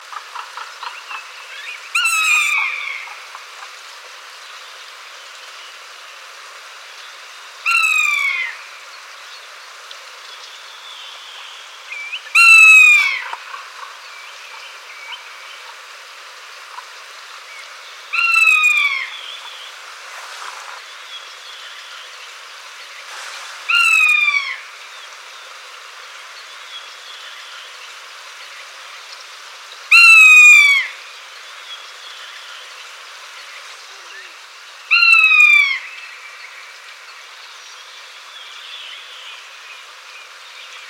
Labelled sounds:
Rough-legged Buzzard (Buteo lagopus)
- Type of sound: alarm call, call, flight call
- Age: adult
- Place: Mortenhals, Balsfjord kommune, Troms og Finnmark, Norway
- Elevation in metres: 120
- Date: 2019-06-04 05:30
- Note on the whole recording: Zoom F4, Telinga MK2. Possibly breeding bird